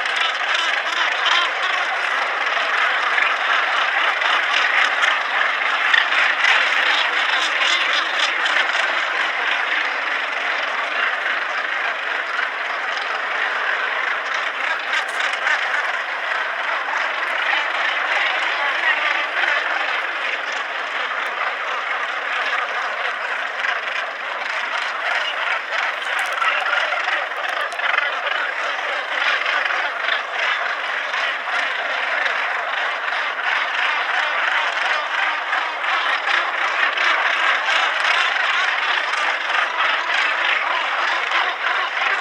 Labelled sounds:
Northern Gannet (Morus bassanus)
- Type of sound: call